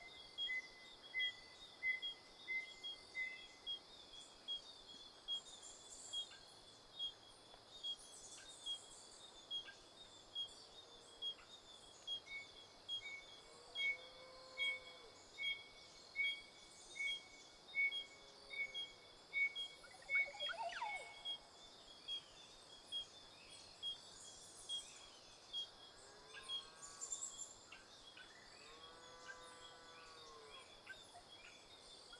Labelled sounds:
Stripe-breasted Wren (Cantorchilus thoracicus)
- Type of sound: call